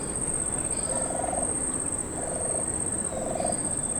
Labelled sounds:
Sunda Collared Dove (Streptopelia bitorquata)
- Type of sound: call
- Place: Taman Wisata Alam Mangrove Angke Kapuk, Indonesia
- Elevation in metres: 0
- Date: 2019-06-23 10:30
- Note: Bird was vocallizing from a tree branch. Bird was clearly seen when vocalizing Same individual as XC488186 HPF -6dB